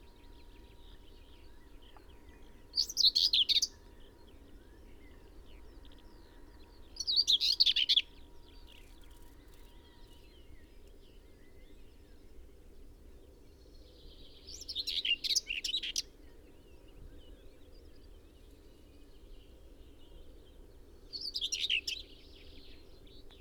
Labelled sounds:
Common Whitethroat (Curruca communis)
- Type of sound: song
- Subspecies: communis
- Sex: male
- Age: adult
- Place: Ryedale District, (near Helperthorpe), North Yorkshire, England, United Kingdom
- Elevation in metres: 80
- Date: 2020-06-25 07:25